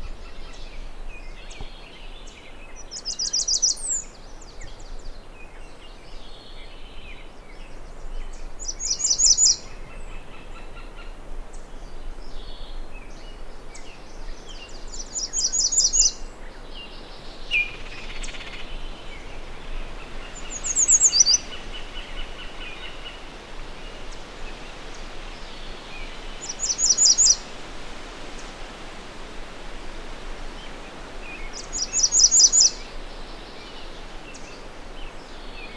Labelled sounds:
American Redstart (Setophaga ruticilla)
- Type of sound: song